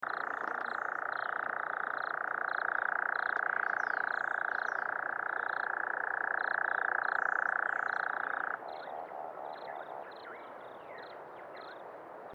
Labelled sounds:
Rufous-cheeked Nightjar (Caprimulgus rufigena)
- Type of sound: song
- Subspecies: rufigena
- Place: Faan Meintjes Nature Reserve (near Klerksdorp), Southern DC, North West, South Africa
- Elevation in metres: 1400
- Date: 2019-10-27 18:45